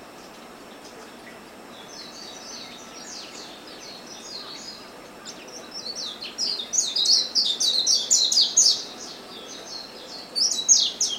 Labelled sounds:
Warbling White-eye (Zosterops japonicus)
- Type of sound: song